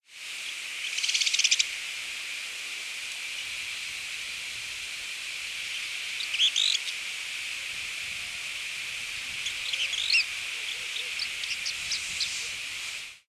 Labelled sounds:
Yellow-billed Tit-Tyrant (Anairetes flavirostris)
- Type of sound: call
- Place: Chivay area, Peru
- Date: 2009-08-05 06:30
- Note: ID certainty 100%. (Archiv. tape 548 side A track 91 seq. A)